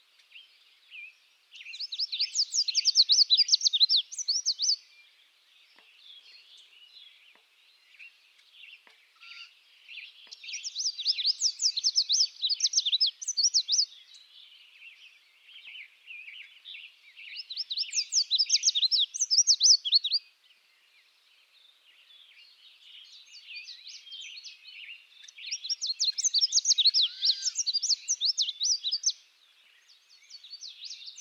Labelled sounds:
Red-faced Warbler (Cardellina rubrifrons)